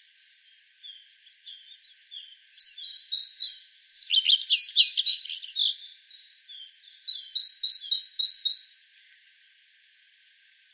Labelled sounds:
Common Redstart (Phoenicurus phoenicurus)
- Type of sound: song